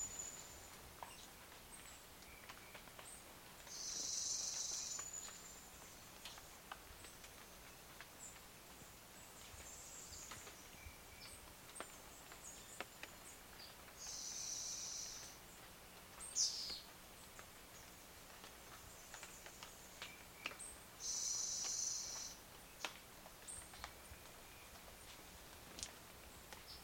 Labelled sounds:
Rufous-headed Pygmy Tyrant (Pseudotriccus ruficeps)